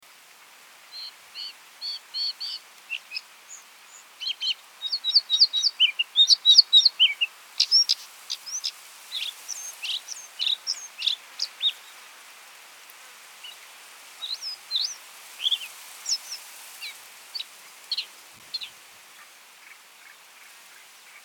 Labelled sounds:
Kalahari Scrub Robin (Cercotrichas paena)
- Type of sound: song
- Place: Faan Meintjes Nature Reserve (near Klerksdorp), Southern DC, North West, South Africa
- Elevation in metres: 1400
- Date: 2019-10-27 18:10